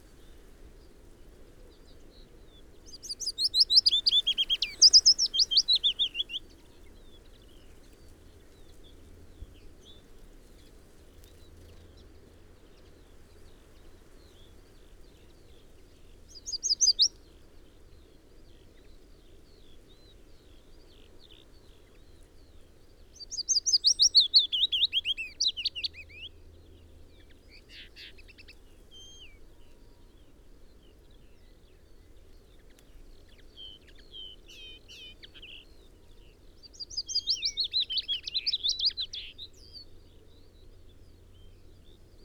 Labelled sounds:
Willow Warbler (Phylloscopus trochilus)
- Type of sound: song
- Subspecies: trochilus
- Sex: male
- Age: adult
- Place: Ryedale District (near Helperthorpe), North Yorkshire, England, United Kingdom
- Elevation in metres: 80
- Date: 2020-06-27 08:27
- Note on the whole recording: Willow warbler song ... dpa 4060s in parabolic to MIxPre3 ... not edited ... background noise